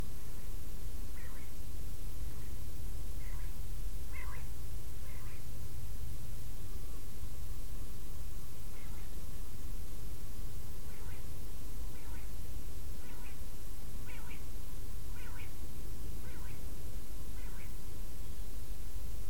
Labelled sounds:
Common Quail (Coturnix coturnix)
- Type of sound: flight call, nocturnal flight call
- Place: Great Britain (near Hunmanby), North Yorkshire, England, United Kingdom
- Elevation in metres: 60
- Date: 2022-05-05 03:32